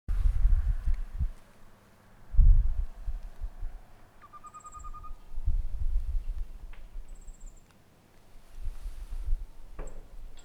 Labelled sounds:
Slender-billed Scimitar Babbler (Pomatorhinus superciliaris)
- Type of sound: song
- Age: adult
- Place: Honghailiangzi(红海梁子), Laowo(老窝), Lushui(泸水), Nujiang(怒江), China
- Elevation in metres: 2620
- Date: 2020-12-14 17:29